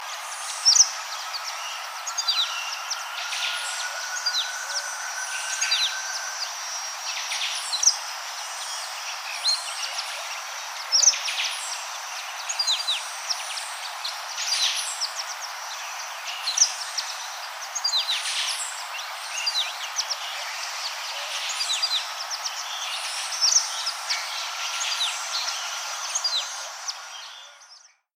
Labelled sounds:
White-thighed Swallow (Atticora tibialis)
- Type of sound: song
- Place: Itatiaia National Park - Três Picos trail, Brazil
- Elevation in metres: 2000
- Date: 2015-10-08 09:00